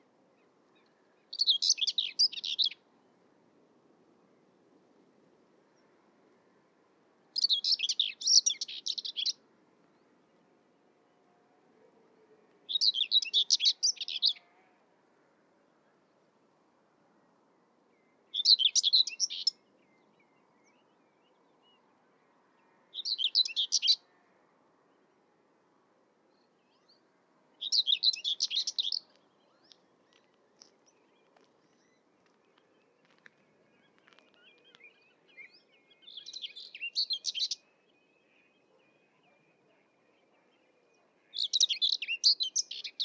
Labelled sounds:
Common Whitethroat (Curruca communis)
- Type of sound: song